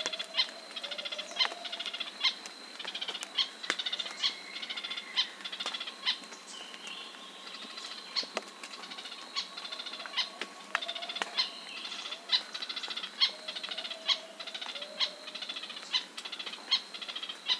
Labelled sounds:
Rufous-capped Spinetail (Synallaxis ruficapilla)
- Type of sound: song